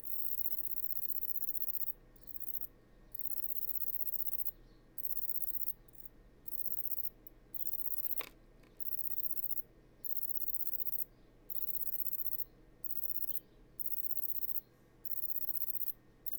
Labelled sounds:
Bicolorana bicolor
- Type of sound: calling song
- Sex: male
- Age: adult
- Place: Sofia hollow: Bezden village, Bulgaria
- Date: 2008-06-29 13:40
- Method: studio recording